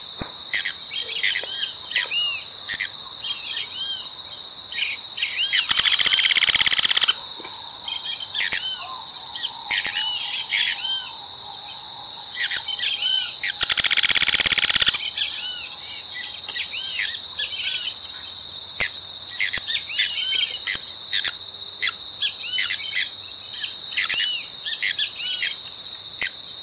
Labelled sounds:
Yellow-chinned Spinetail (Certhiaxis cinnamomeus)